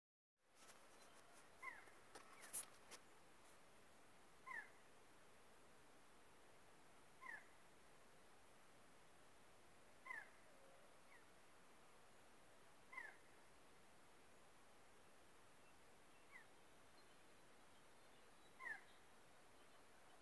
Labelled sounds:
Barred Forest Falcon (Micrastur ruficollis)
- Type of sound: call
- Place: Miramundo, Chalatenango., El Salvador
- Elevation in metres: 2200
- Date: 2015-12-27 06:00
- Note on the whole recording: Two birds communicating, one near, the other farther